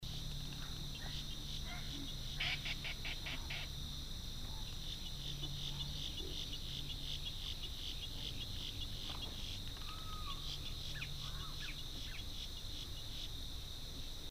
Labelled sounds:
Least Bittern (Ixobrychus exilis)
- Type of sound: call
- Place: Ochopee, Collier County, Florida, United States
- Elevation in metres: 0
- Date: 2022-02-26 06:10
- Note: rack rack